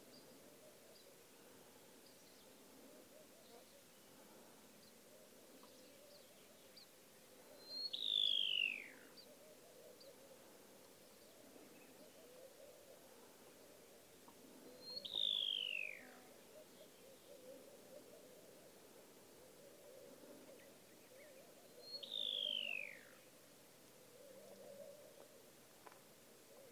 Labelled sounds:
African Rock Pipit (Anthus crenatus)
- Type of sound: song